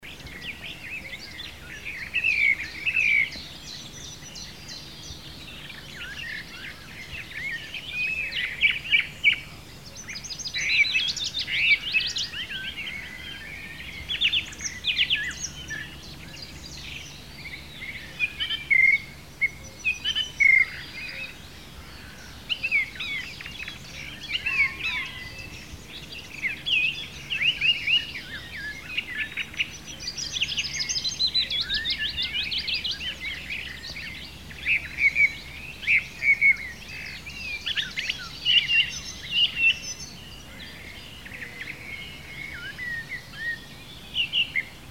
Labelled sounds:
Song Thrush (Turdus philomelos)
- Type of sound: song
- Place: Porsemosen, Denmark
- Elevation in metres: 10
- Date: 2020-05-21 08:28